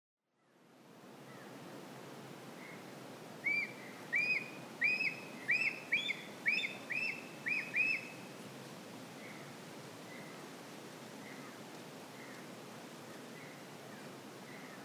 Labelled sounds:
Black Hawk-Eagle (Spizaetus tyrannus)
- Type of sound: begging call
- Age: juvenile
- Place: Campos do Jordão, São Paulo, Brazil
- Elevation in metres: 1900
- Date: 2012-08-03 10:00